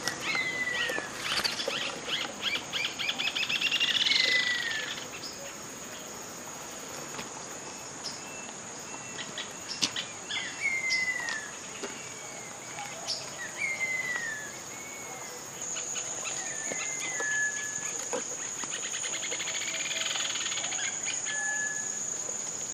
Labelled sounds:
Bluish-fronted Jacamar (Galbula cyanescens)
- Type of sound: call, song
- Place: Ramal maravilha - Porto Velho, Rondônia, Brazil
- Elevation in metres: 60
- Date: 2023-08-05 17:34